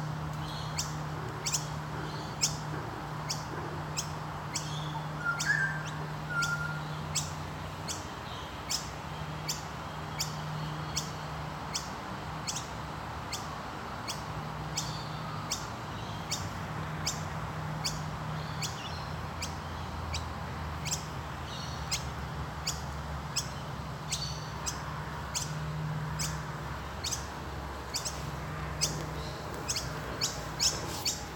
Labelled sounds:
Noisy Miner (Manorina melanocephala)
- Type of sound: begging call